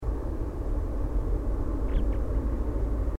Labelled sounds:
Ring Ouzel (Turdus torquatus)
- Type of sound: nocturnal flight call
- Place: Devesa de L'Albufera, Spain
- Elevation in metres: 0
- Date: 2020-10-15 01:00